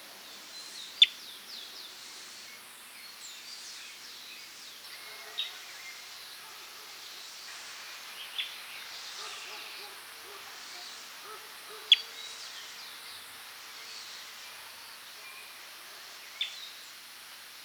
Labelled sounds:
Small-billed Elaenia (Elaenia parvirostris)
- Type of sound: call
- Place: Córrego da Capivara, Cotia, São Paulo, Brazil
- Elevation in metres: 800
- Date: 1994-12-23 14:41
- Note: DCB 061-1b